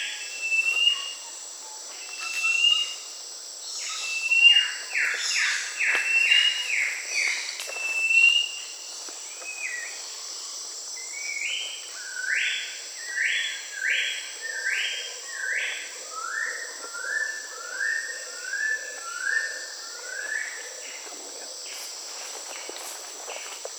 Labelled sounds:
Biak Monarch (Symposiachrus brehmii)